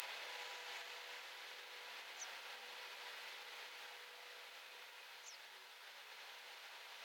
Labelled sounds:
Western Yellow Wagtail (Motacilla flava)
- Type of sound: flight call, nocturnal flight call
- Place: Plaça Vila VNG - Catalunya, Spain
- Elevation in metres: 20
- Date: 2022-03-05 06:50